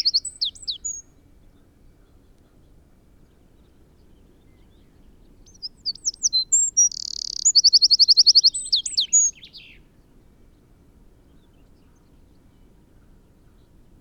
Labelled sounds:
Eurasian Wren (Troglodytes troglodytes)
- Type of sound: song